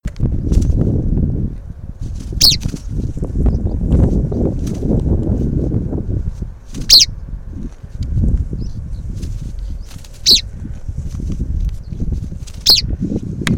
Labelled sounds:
Richard's Pipit (Anthus richardi)
- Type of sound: call
- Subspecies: richardi
- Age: adult
- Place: Fisterra (near Muxía), A Coruña, Galicia, Spain
- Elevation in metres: 50
- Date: 2017-12-12 14:00